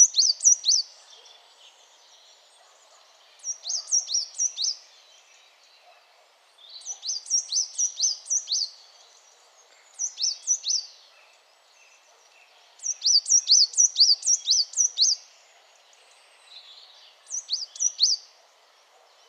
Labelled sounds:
Coal Tit (Periparus ater)
- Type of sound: song